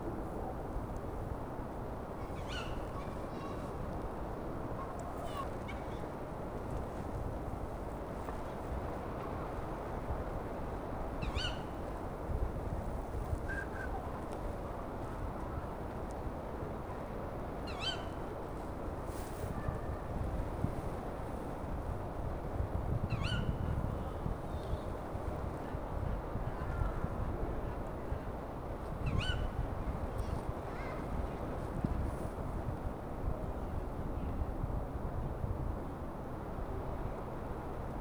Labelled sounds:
Tawny Owl (Strix aluco)
- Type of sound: song
- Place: Gmina Kołobrzeg (near Kołobrzeg), Powiat kołobrzeski, Zachodniopomorskie, Poland
- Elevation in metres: 10
- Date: 2024-02-23 19:00